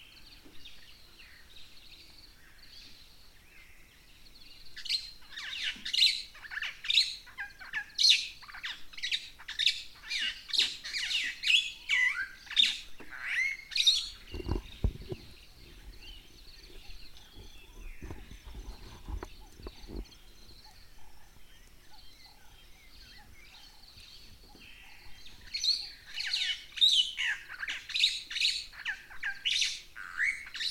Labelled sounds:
Rüppell's Starling (Lamprotornis purpuroptera)
- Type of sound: dawn song